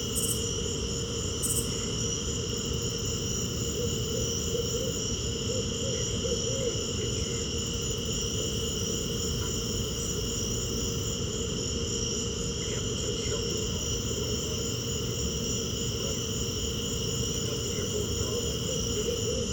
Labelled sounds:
Barred Owl (Strix varia)
- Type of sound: song
- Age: adult
- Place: 3914 McKinley Street NW (Home 2022-Present), United States
- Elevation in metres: 100
- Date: 2023-09-05 23:46